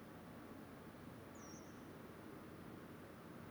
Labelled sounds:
Redwing (Turdus iliacus)
- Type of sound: nocturnal flight call
- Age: adult
- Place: Hel, Powiat pucki, Pomorskie, Poland
- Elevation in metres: 0
- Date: 2023-04-13 04:30
- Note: The call recorded at night, please help me to id it